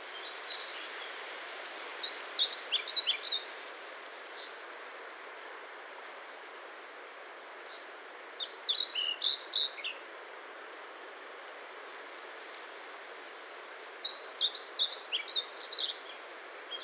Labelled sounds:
European Pied Flycatcher (Ficedula hypoleuca)
- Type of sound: song